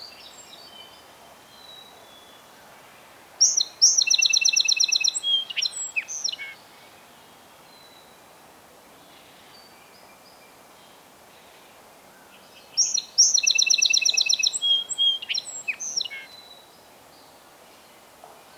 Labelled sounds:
Song Sparrow (Melospiza melodia)
- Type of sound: song